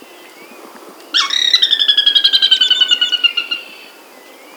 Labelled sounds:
Sora (Porzana carolina)
- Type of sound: call
- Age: adult
- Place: Mary Ann Creek Road, Okanogan Co., Washington, United States
- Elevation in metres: 1100
- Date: 2021-05-12 17:49
- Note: One of multiple birds in marsh